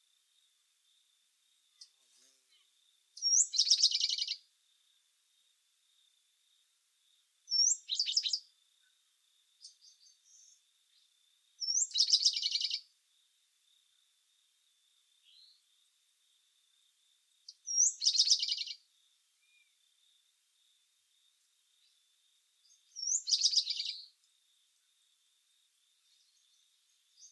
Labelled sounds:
Oaxaca Sparrow (Aimophila notosticta)
- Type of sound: song